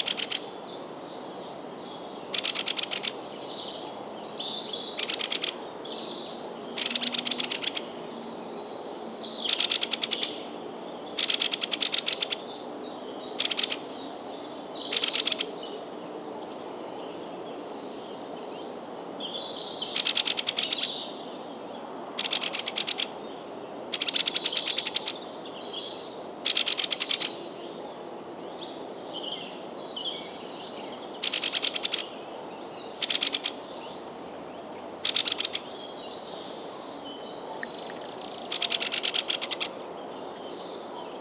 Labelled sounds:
Mistle Thrush (Turdus viscivorus)
- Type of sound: alarm call